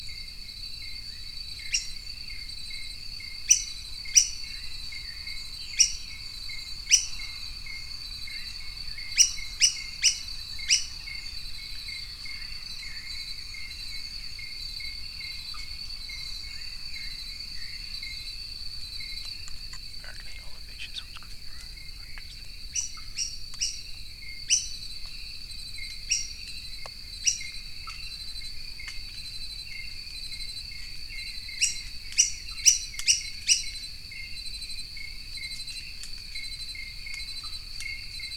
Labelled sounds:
Olivaceous Woodcreeper (Sittasomus griseicapillus)
- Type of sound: call
- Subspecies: reiseri
- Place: Chapada de Araripe, Ceará, Brazil
- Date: 2004-01-30 05:15
- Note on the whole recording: ID certainty 90%. (Archiv. tape 304 side B track 23 seq. B)